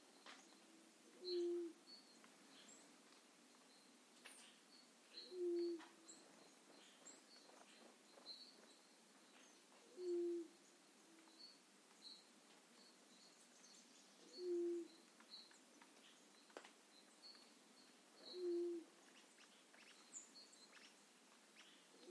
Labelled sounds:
White-throated Quail-Dove (Zentrygon frenata)
- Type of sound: song
- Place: Reserva Bosque Hanne, Utuana, Loja, Ecuador
- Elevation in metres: 1400
- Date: 2015-01-16 08:30